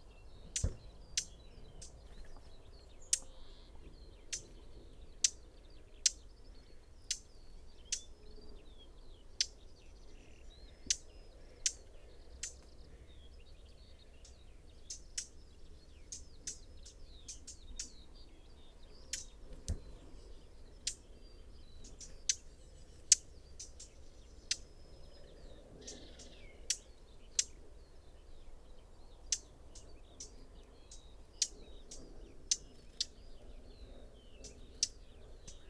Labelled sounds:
Lesser Whitethroat (Curruca curruca)
- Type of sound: call